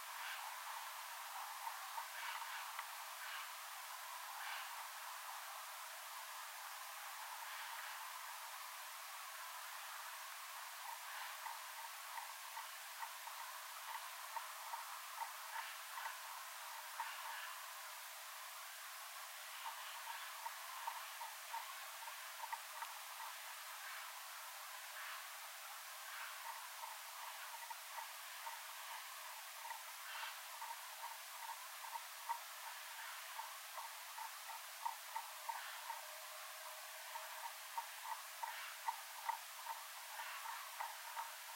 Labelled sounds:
Eurasian Jay (Garrulus glandarius)
- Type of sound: call